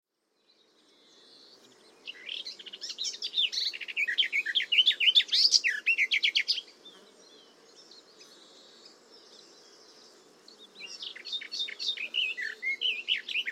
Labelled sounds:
Garden Warbler (Sylvia borin)
- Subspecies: borin
- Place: Embalse da Fervenza, Brandomil, Zas, Galicia, Spain
- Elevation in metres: 280
- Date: 2023-06-11 11:00